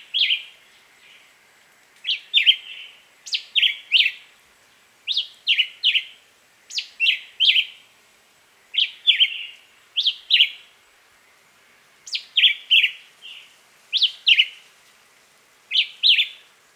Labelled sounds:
Black-whiskered Vireo (Vireo altiloquus)
- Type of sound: song